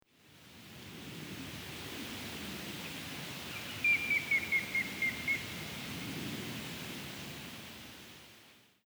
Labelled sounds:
Grey-headed Woodpecker (Picus canus)
- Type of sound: song
- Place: Naturpark Stromberg-Heuchelberg, Baden-Württemberg, Germany
- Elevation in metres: 320
- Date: 2015-09-25
- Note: The only strophe I heard in 30 minutes. Early evening, mixed forest